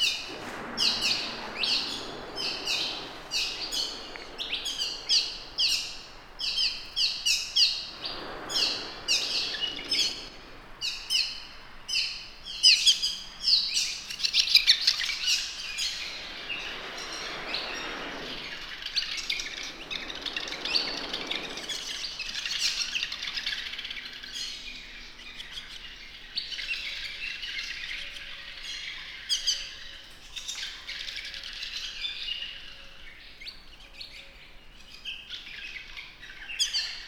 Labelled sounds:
Cave Swallow (Petrochelidon fulva)